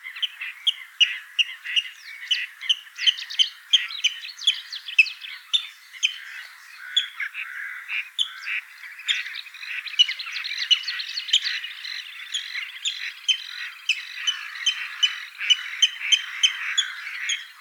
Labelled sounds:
Water Rail (Rallus aquaticus)
- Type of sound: "kip" calls, song
- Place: Vauvert, Gard, Occitanie, France
- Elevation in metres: 0
- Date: 2017-03-11 06:30